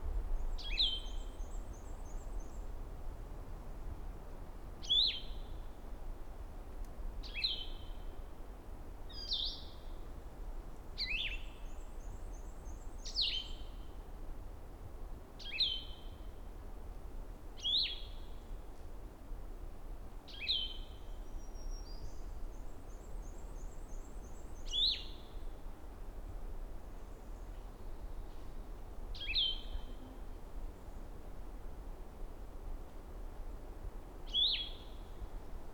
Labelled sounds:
Blue-headed Vireo (Vireo solitarius)
- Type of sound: song
- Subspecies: alticola
- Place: Mountain Springs Rd., Bankhead National Forest, Lawrence County, Alabama, United States
- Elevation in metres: 300
- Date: 2022-04-10 12:00